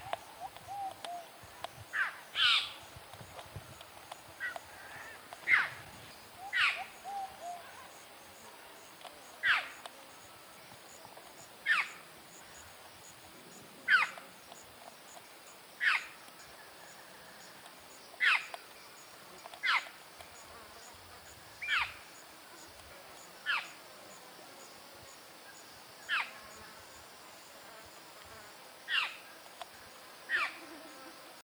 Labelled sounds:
Plush-crested Jay (Cyanocorax chrysops)